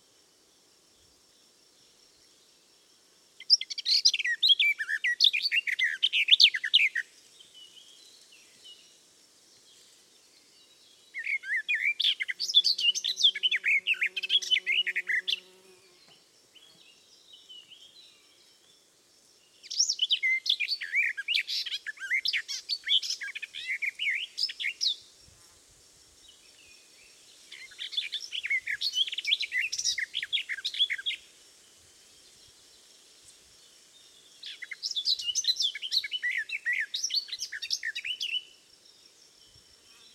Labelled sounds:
Garden Warbler (Sylvia borin)
- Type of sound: song